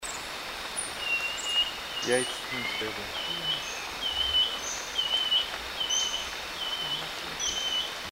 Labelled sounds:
Northern Schiffornis (Schiffornis veraepacis)
- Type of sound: song
- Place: Las Heliconias Lodge, Volcan Tenorio, Alajuela, Costa Rica
- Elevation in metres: 550
- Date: 2014-01-12 18:30
- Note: Ided by Kevin Easley